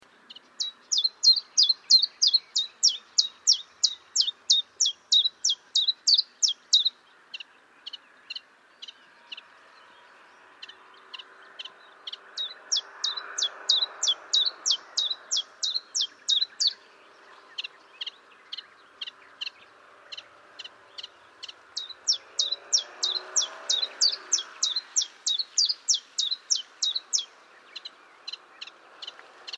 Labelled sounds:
Common Chiffchaff (Phylloscopus collybita)
- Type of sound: call, song, song and "tret" calls
- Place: Regató, PN Montserrat, Spain
- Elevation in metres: 550
- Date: 2014-05-09 14:07